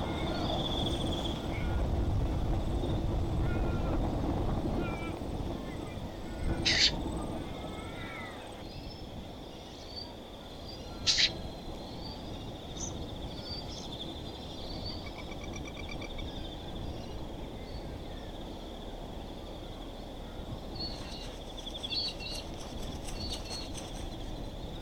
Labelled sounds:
Yellow-billed Spoonbill (Platalea flavipes)